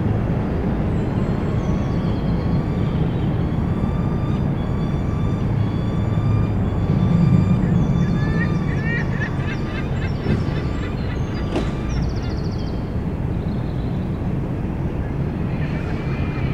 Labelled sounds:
Peregrine Falcon (Falco peregrinus)
- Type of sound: call